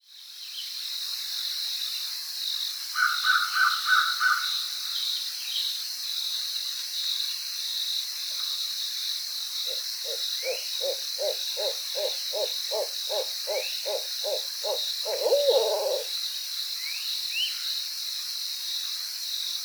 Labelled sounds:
Barred Owl (Strix varia)
- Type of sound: call, song
- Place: Avon Park Air Force Range (East Fence Road), Polk County, Florida, United States
- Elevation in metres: 20
- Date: 2018-04-01 07:00
- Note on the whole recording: Natural vocalizations Recorded using Nokia Lumia 635 with Audio Recorder HiFi app; edited with Audacity: high-pass filter, noise reduction, and volume amplification. Single Barred Owl making call/song near the edge of a live oak hammock and pine flatwoods habitat. Moderately cloudy skies with light fog, 19°C